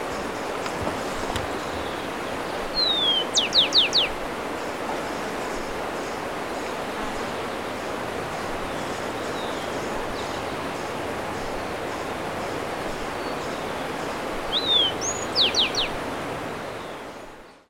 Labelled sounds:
Rufous-collared Sparrow (Zonotrichia capensis)
- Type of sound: song (varied)